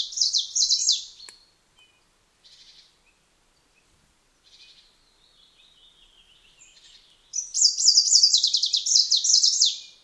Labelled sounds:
Greenish Warbler (Phylloscopus trochiloides)
- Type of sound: song